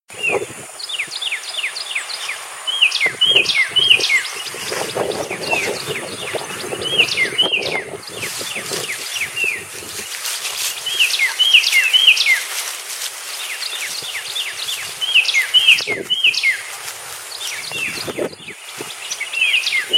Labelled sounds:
Carolina Wren (Thryothorus ludovicianus)
- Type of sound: song
- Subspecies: ludovicianus
- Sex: male
- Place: Brazos Bend State Park, Fort Bend County, Texas, United States
- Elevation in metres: 20
- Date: 2013-01-06 13:00